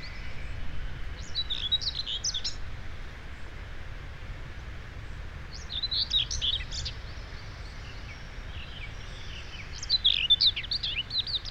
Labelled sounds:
Common Whitethroat (Curruca communis)